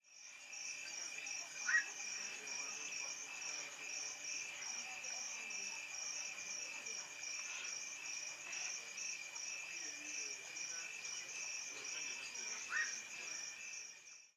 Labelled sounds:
Black-crowned Night Heron (Nycticorax nycticorax)
- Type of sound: nocturnal flight call
- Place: Fimla (near Mar Lodj), Fatick, Région de Fatick, Senegal
- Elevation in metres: 0
- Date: 2023-01-31 22:30